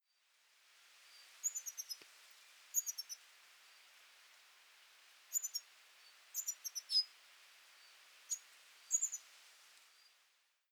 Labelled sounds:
Black Robin (Petroica traversi)
- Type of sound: call, song
- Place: Mangere Island, Chatham Islands, New Zealand
- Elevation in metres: 50
- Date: 2019-03-21 10:00
- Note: Calls and (sub?)song from a single bird. Not much territorial singing at this time of year (March), just the occasional burst of song from some individuals. Recorded in 'robin bush' in the north-east of the island